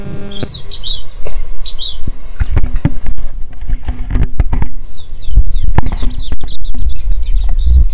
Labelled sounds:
Southern Scrub Flycatcher (Sublegatus modestus)